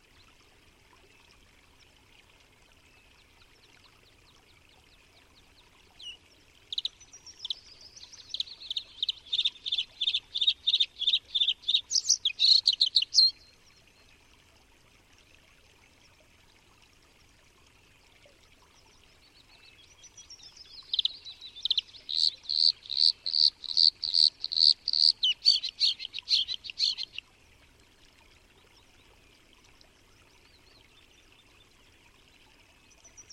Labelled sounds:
Bluethroat (Luscinia svecica)
- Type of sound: song